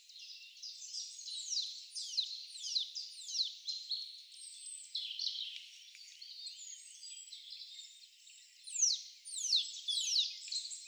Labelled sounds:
Eurasian Nuthatch (Sitta europaea)
- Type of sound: call
- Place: bois de Feuguerolles (near Feuguerolles-Bully), Calvados, Normandy, France
- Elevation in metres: 60
- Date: 2024-03-30 10:02